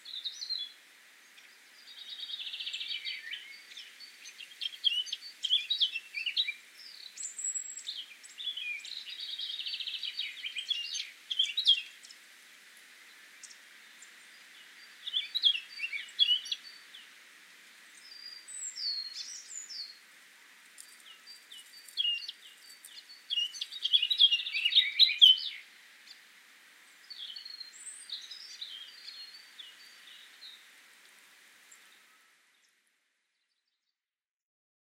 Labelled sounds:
Eurasian Blackcap (Sylvia atricapilla)
- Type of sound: song